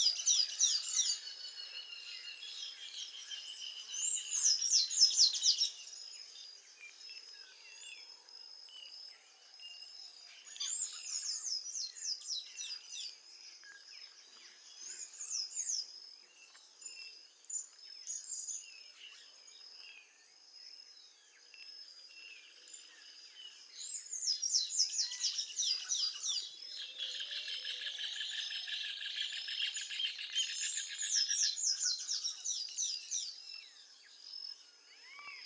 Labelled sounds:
Sayaca Tanager (Thraupis sayaca)
- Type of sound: dawn song